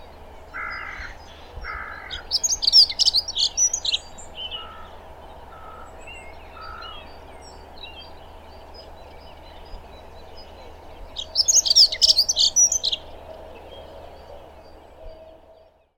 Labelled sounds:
Dunnock (Prunella modularis)
- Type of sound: song